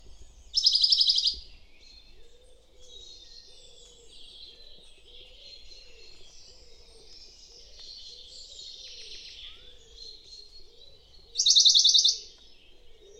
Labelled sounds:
Western Bonelli's Warbler (Phylloscopus bonelli)
- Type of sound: song
- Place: Sierra de Cádiz (near Grazalema), Cádiz, Andalucía, Spain
- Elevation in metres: 850
- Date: 2019-04-20 07:00